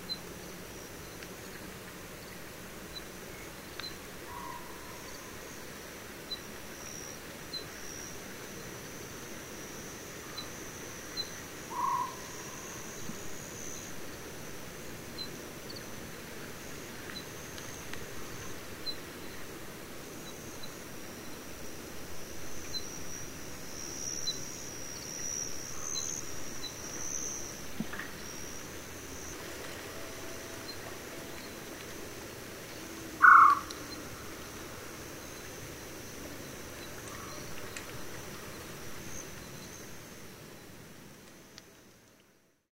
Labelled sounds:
Arabian Scops Owl (Otus pamelae)
- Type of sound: song